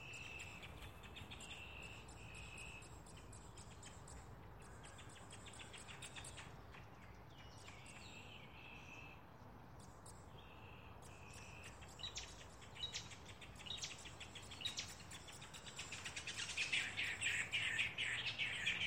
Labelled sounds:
Singing Cisticola (Cisticola cantans)
- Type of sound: call
- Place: Nairobi, Nairobi County, Kenya
- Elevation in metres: 1800
- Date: 2017-04-29 10:20
- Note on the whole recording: The bird was on a bouganvillea plant then due to my presence it flew to a nearby tree where there were quite a number of birds before flying off